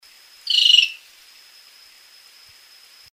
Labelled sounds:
Cinnamon-breasted Tody-Tyrant (Hemitriccus cinnamomeipectus)
- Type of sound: call?
- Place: Garcia Trail, Abra Patricia, Peru
- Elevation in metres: 1900
- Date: 2010-12-31
- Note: single call only